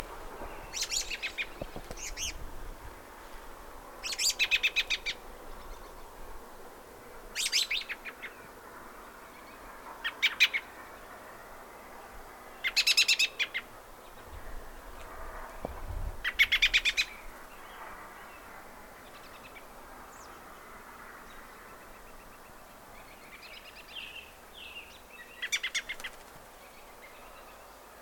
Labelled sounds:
American Robin (Turdus migratorius)
- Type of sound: call
- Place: Sunrise Ranch, United States
- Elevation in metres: 1600
- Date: 2023-04-05 14:00
- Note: Recorded with my ZOOM H5 Handy Recorder. High Pass Filter applied with Audacity. Sitting in a tree next to the road